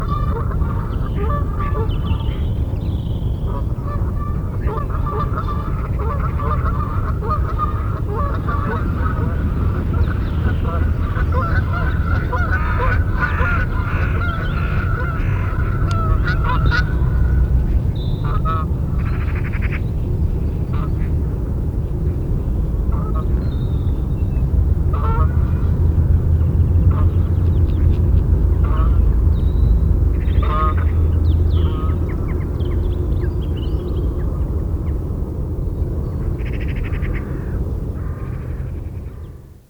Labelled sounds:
Canada Goose (Branta canadensis)
- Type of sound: call, flight call
- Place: Houghton Regis, Central Bedfordshire, England, United Kingdom
- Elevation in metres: 120
- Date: 2000-03-20
- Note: Canada goose calls ... not filtered ... parabolic ... downloaded in mono ... recorded early morning